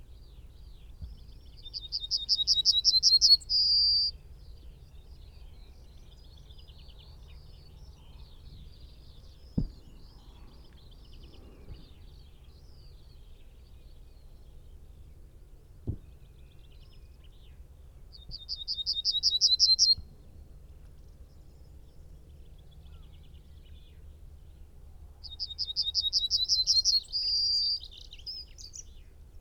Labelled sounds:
Yellowhammer (Emberiza citrinella)
- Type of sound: song